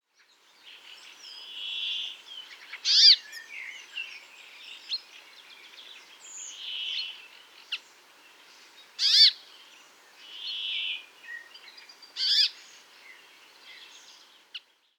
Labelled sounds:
Brambling (Fringilla montifringilla)
- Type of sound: call, flight call, song
- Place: Sandvika, Lierne, Trøndelag, Norway
- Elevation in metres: 480
- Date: 2021-05-10 09:55